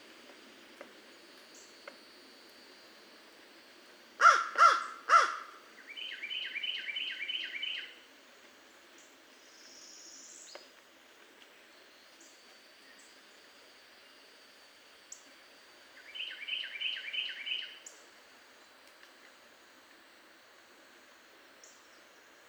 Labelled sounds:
American Crow (Corvus brachyrhynchos)
- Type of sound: call